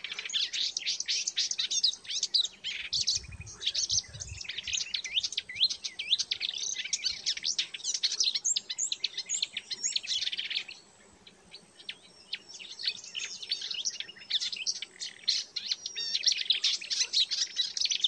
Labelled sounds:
Marsh Warbler (Acrocephalus palustris)